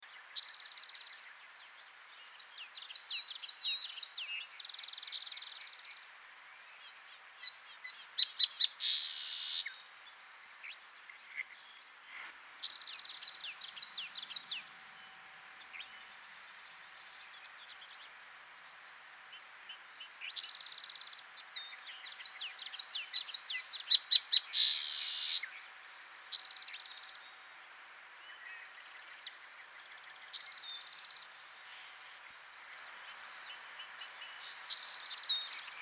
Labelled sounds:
Song Sparrow (Melospiza melodia)
- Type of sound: song
- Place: San Joquin Wildlife Sanctuary, Irvine, Orange County, California, United States
- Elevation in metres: 10
- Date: 2015-05-17 10:32